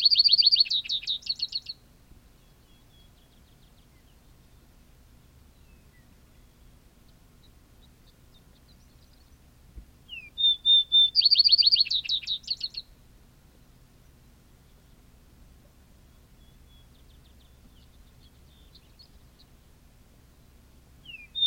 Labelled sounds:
Vesper Sparrow (Pooecetes gramineus)
- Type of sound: song